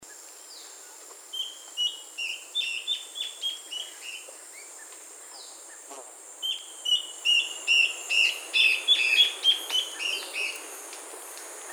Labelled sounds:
Yellow-browed Antbird (Hypocnemis hypoxantha)
- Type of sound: call, duet, song, song duet
- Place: Yasuni NP at Parakeet Lick, Orellana, Ecuador
- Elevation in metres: 250
- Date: 2009-02-23 14:30